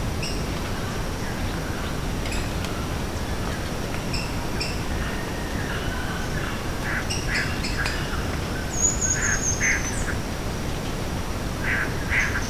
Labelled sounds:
Grey Antbird (Cercomacra cinerascens)
- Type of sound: song